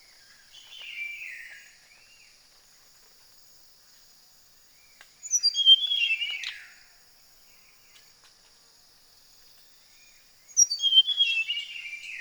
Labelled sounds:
Banggai Jungle Flycatcher (Cyornis pelingensis)
- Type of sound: song